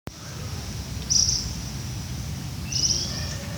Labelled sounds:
Ashy Minivet (Pericrocotus divaricatus)
- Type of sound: call
- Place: Tambon Sai Ma, Amphoe Mueang Nonthaburi, Chang Wat Nonthaburi, Thailand
- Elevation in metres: 10
- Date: 2017-12-29 12:00